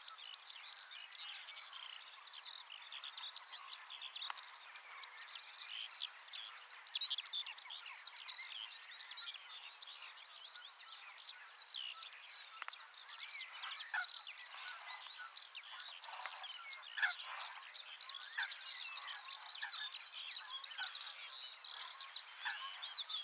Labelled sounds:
Zitting Cisticola (Cisticola juncidis)